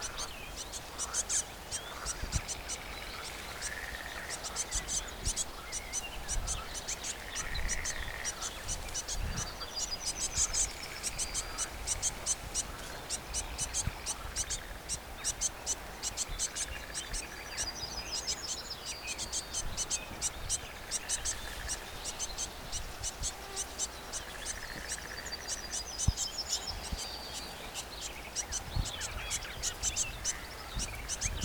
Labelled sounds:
Great Tit (Parus major)
- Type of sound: call